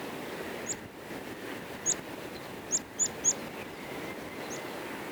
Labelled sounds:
Meadow Pipit (Anthus pratensis)
- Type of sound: flight call
- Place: Rheindelta: Neuer Rhein Mündung, Lagune, Hard, Vorarlberg, Austria
- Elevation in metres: 400
- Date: 2021-04-08 06:10